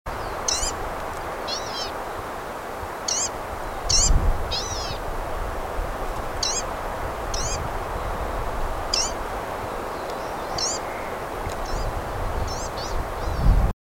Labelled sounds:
Blue-grey Gnatcatcher (Polioptila caerulea)
- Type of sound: call
- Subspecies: obscura
- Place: Slate Creek Divide, Gila County, Arizona, United States
- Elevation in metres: 1700
- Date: 2014-05-26 11:45